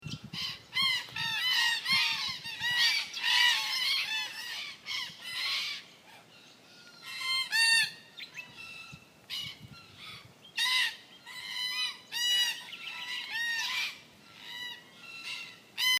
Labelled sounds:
Red-tailed Black Cockatoo (Calyptorhynchus banksii)
- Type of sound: call
- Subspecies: naso
- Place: Fairbridge Village, nr Pinjarra, Australia
- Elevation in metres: 20
- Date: 2016-07-29 12:00
- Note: Group of about 12 birds